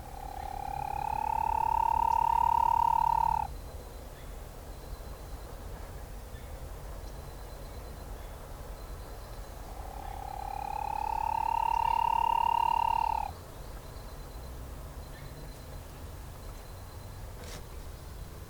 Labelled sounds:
White-breasted Tapaculo (Eleoscytalopus indigoticus)
- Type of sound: song